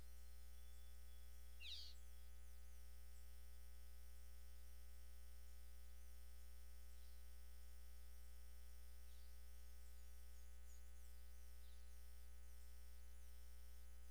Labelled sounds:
Red-eyed Vireo (Vireo olivaceus)
- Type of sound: alarm call
- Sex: male
- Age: adult
- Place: Peace River Park, Canada
- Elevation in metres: 420
- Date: 1986-07-09 08:30
- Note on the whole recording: As recorded. Mic in Parabola